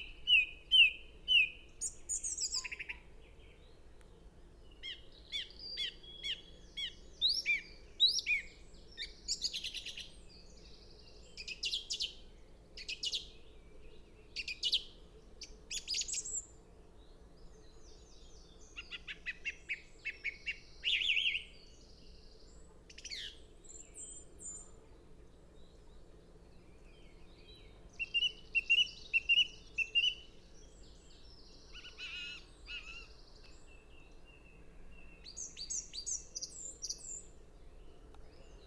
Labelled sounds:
Song Thrush (Turdus philomelos)
- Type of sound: song